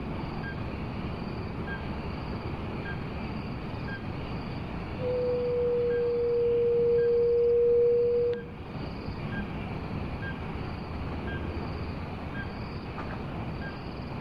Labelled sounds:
Buff-spotted Flufftail (Sarothrura elegans)
- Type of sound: call
- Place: Bushbuckridge (near Marongwana), Ehlanzeni, Mpumalanga, South Africa
- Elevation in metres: 600
- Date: 2015-12-20 19:30
- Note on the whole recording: Bird heard calling from the edge of a forest in the late evening in mid summer